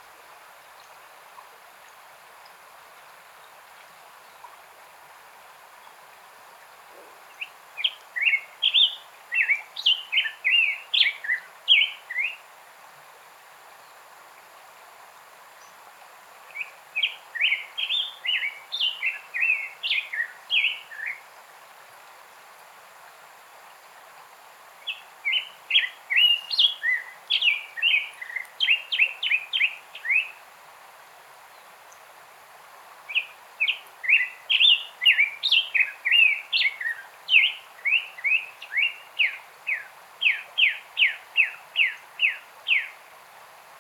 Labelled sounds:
Black-headed Grosbeak (Pheucticus melanocephalus)